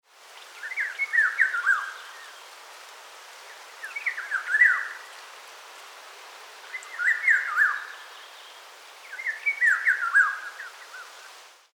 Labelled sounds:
African Golden Oriole (Oriolus auratus)
- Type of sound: song
- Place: Mutinondo Wilderness area, Northern Province, Zambia
- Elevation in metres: 1500
- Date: 2020-10-24